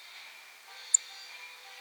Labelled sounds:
Song Thrush (Turdus philomelos)
- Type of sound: nocturnal flight call
- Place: Lège-Cap-Ferret, Gironde, Nouvelle-Aquitaine, France
- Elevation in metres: 10
- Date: 2019-10-22 04:00